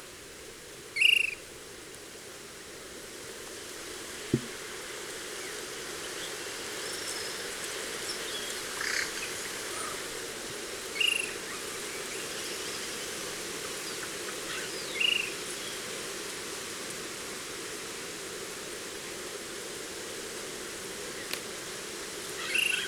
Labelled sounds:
Short-crested Flycatcher (Myiarchus ferox)
- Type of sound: song
- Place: Est Parraga, Yacuma, Beni Department, Bolivia
- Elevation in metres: 150
- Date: 2023-08-31 10:22